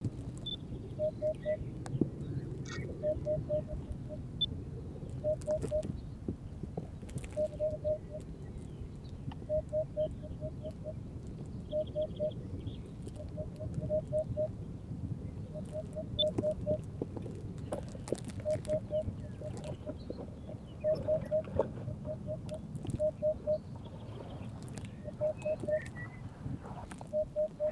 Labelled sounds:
Eurasian Hoopoe (Upupa epops)
- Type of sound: song
- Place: Oder-Spree (near Spreenhagen), Brandenburg, Germany
- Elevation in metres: 30
- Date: 2017-06-28 07:44
- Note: two males